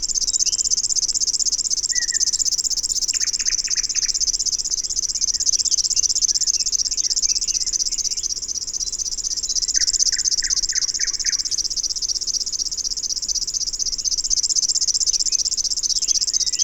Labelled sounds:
River Warbler (Locustella fluviatilis)
- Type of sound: song